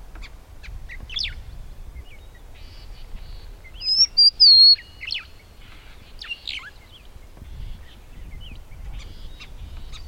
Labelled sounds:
Rufous-naped Lark (Mirafra africana)
- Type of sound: song